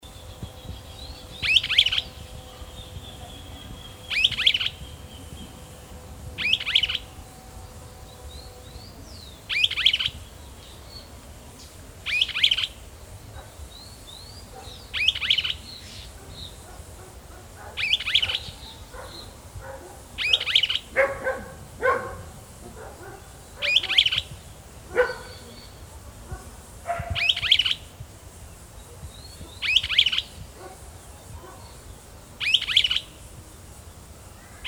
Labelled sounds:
Streaked Flycatcher (Myiodynastes maculatus)
- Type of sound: dawn song
- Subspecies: solitarius
- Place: Salta: Vaqueros, 12 km N Salta, Argentina
- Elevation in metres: 1290
- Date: 2017-02-20 19:49